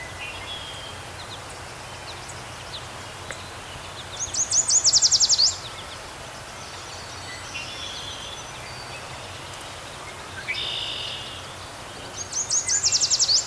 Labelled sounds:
American Yellow Warbler (Setophaga aestiva)
- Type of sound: song